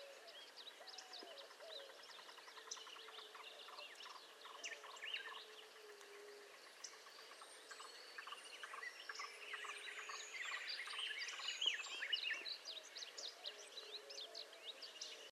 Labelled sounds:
Yellow-billed Cuckoo (Coccyzus americanus)
- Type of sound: call